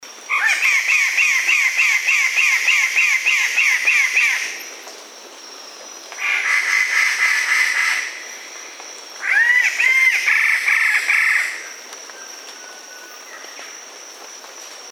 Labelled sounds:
Standardwing (Semioptera wallacii)
- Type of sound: song
- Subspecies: halmaherae
- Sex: male
- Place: north of Weda Resort, Central Halmahera, North Maluku (approx location), Indonesia
- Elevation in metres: 120
- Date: 2014-08-24 05:33
- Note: Close to a lek, as it got light. Probably same individual as XC193811